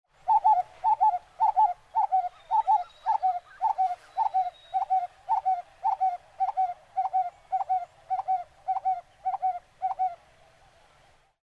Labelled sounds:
Vinaceous Dove (Streptopelia vinacea)
- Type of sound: song
- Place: Bawku West, Upper East Region, Ghana
- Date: 2022-03-14 07:00